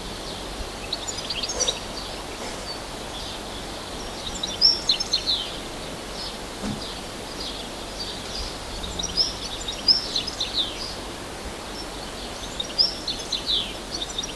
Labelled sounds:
European Goldfinch (Carduelis carduelis)
- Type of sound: song